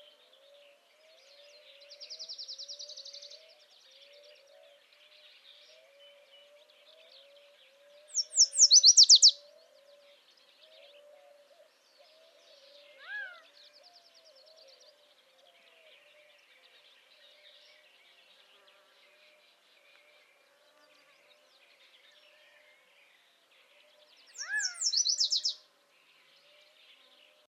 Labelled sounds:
American Yellow Warbler (Setophaga aestiva)
- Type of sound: song